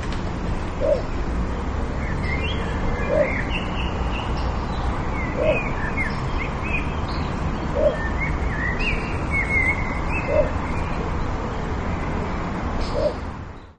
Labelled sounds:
Little Bittern (Ixobrychus minutus)
- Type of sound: song